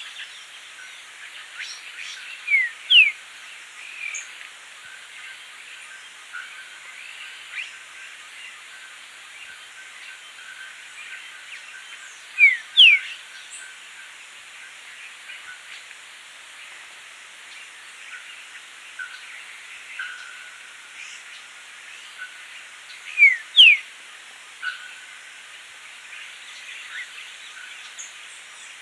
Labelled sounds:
Green-winged Saltator (Saltator similis)